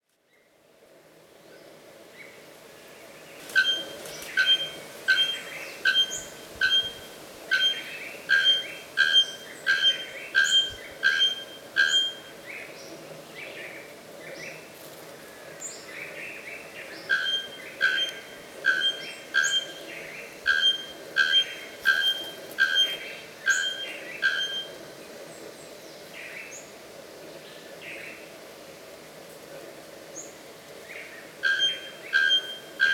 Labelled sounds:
Bare-throated Bellbird (Procnias nudicollis)
- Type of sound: song
- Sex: male
- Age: adult
- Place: Intervales State Park (near Ribeirão Grande), Ribeirão Grande, São Paulo, Brazil
- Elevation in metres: 850
- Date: 2023-11-06 09:00